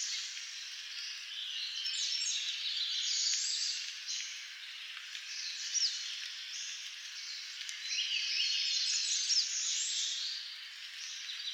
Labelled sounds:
Sooty Fox Sparrow (Passerella unalaschcensis)
- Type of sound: song